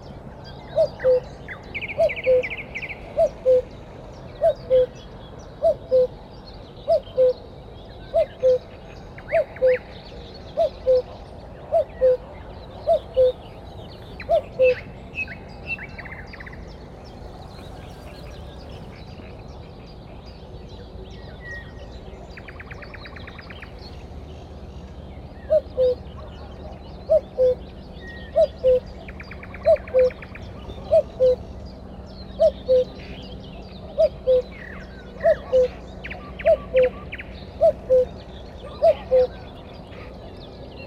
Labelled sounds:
Common Cuckoo (Cuculus canorus)
- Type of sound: song
- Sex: male
- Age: adult, nestling
- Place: Novovolodymyrivka, Yelanets'kyi district, Mykolaivs'ka oblast, Ukraine
- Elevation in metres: 100
- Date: 2023-05-07 05:00
- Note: Ранние пение кукушки (самец)